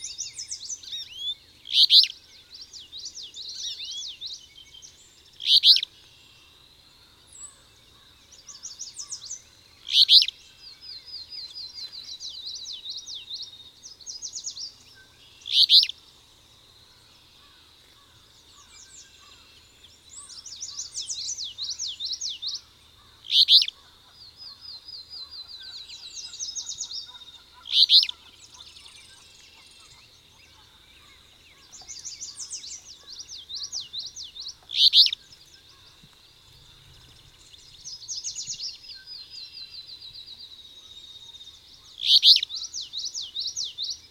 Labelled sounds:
Alder Flycatcher (Empidonax alnorum)
- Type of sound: song